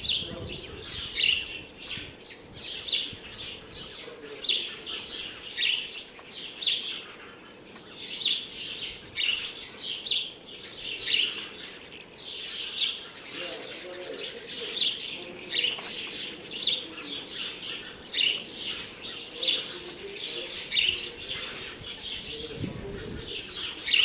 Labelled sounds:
House Sparrow (Passer domesticus)
- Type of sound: call